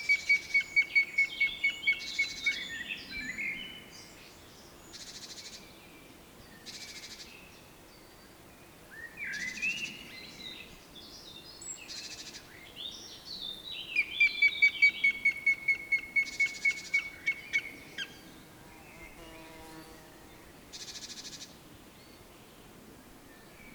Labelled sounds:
Grey-headed Woodpecker (Picus canus)
- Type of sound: song